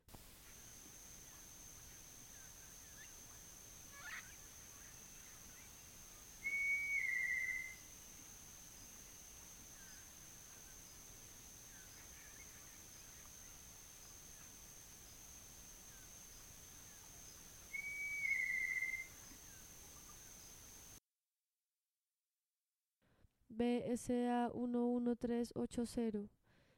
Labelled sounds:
Little Tinamou (Crypturellus soui)
- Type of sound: song
- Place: Huila, San Agustin, Colombia
- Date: 1990-12-17